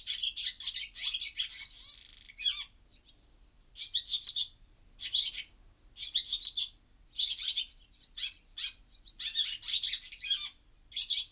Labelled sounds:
Barn Swallow (Hirundo rustica)
- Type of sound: song